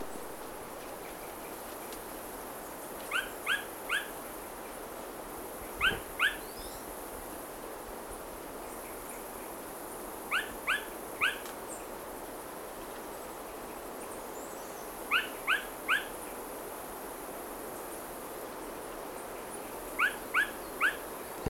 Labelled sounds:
Blackish Tapaculo (Scytalopus latrans)
- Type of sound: call
- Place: Below Hotel Termales de Ruiz, Colombia
- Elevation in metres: 3400
- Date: 2016-02-02 13:00